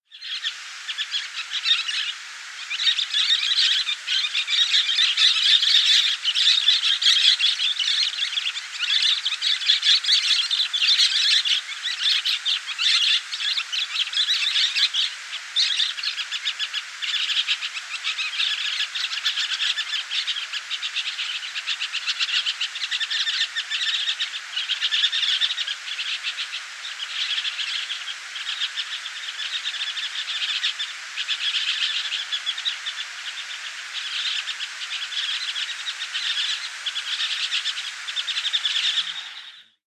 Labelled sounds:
Andean Parakeet (Bolborhynchus orbygnesius)
- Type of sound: call
- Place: Celendin, Cajamarca, Peru
- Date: 2008-01-08 11:15
- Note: ID certainty 100%. (Archiv. tape 527 side A track 166 seq. A)